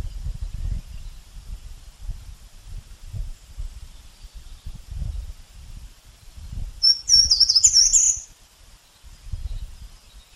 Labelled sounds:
Short-toed Treecreeper (Certhia brachydactyla)
- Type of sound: song